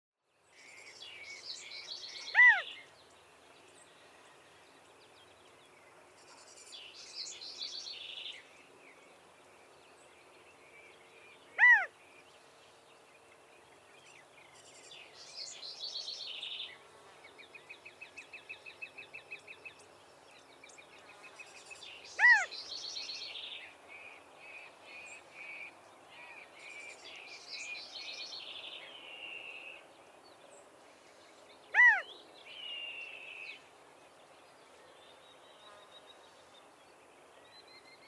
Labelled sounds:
California Quail (Callipepla californica)
- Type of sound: call
- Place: Valley Center, San Diego County, California, United States
- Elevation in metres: 500
- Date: 2015-04-12 11:38